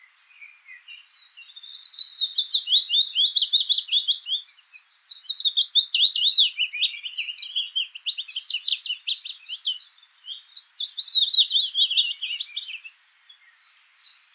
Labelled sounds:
Willow Warbler (Phylloscopus trochilus)
- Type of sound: song
- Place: Limoges, Haute-Vienne, Nouvelle-Aquitaine, France
- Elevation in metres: 220
- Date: 2019-04-01 11:34